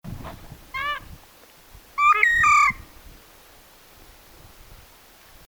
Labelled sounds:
Hooded Grebe (Podiceps gallardoi)
- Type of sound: call
- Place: Laguna LA5, Meseta Lago Buenos Aires, Santa Cruz, Argentina
- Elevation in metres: 1400
- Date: 2018-01-09 12:00
- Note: Call issued by one member of a pair when its mate is diving/foraging and it can't locate him/her. Calling bird was about 30ft away